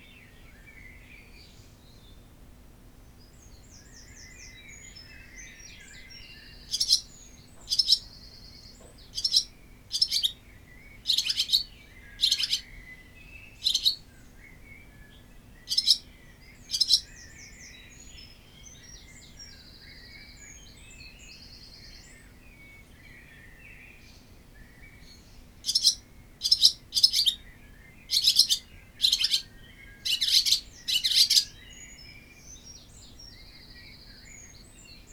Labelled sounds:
Barn Swallow (Hirundo rustica)
- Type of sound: song